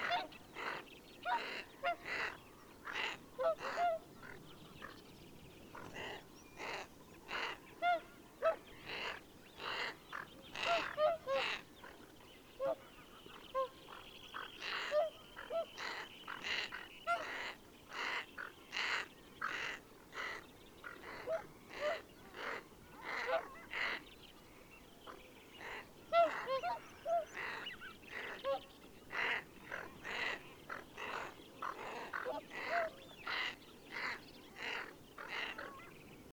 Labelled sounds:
Greater Scaup (Aythya marila)
- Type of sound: call